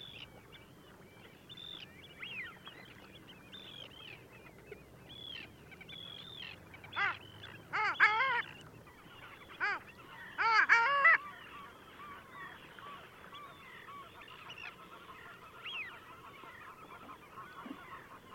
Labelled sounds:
Long-tailed Duck (Clangula hyemalis)
- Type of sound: song